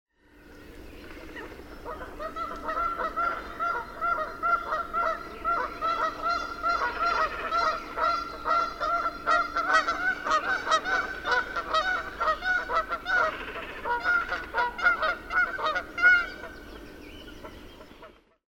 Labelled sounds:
Canada Goose (Branta canadensis)
- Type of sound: call
- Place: Broek De Naeyer (near Willebroek), Antwerpen, Vlaanderen, Belgium
- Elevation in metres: 0
- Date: 2021-02-28 08:00